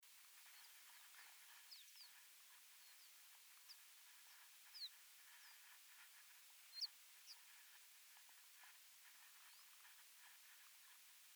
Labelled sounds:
Temminck's Lark (Eremophila bilopha)
- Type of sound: flight call, subsong
- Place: Hegra, AlUla, Al Madinah Province, Saudi Arabia
- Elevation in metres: 950
- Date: 2021-12-14 10:10